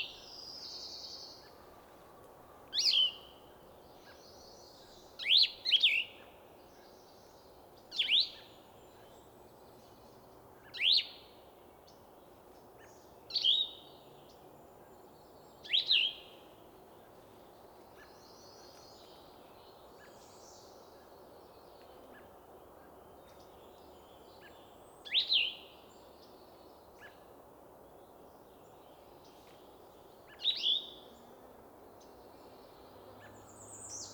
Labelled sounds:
Cassin's Vireo (Vireo cassinii)
- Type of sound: song